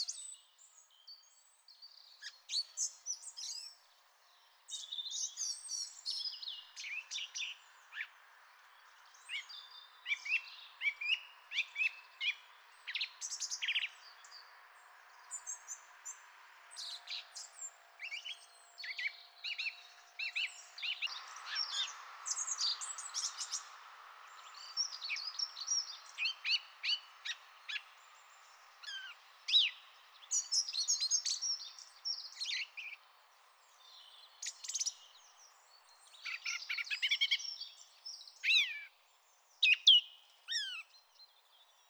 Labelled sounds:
Song Thrush (Turdus philomelos)
- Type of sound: song